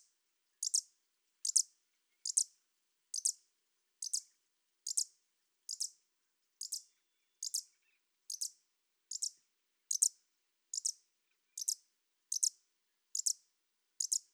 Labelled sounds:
Lesser Violetear (Colibri cyanotus)
- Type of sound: song
- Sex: male
- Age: adult
- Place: Sta Cruz: Camino a Locotal, 2.9 km NNE Mirador de Siberia, Bolivia
- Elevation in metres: 2200
- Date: 2023-08-04 17:23